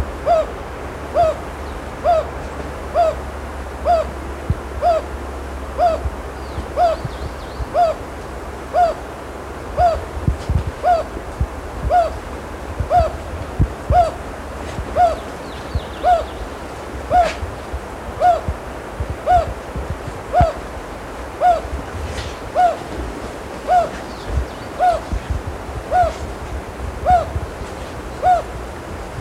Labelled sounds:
Jocotoco Antpitta (Grallaria ridgelyi)
- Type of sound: song